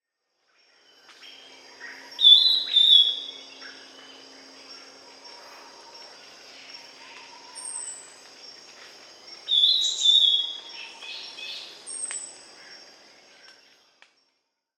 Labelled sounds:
Bornean Black-capped Babbler (Pellorneum capistratoides)
- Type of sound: call, song
- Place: Lower Kinabatangan River, Sabah, Borneo, Malaysia
- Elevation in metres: 20
- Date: 2015-07-22 09:30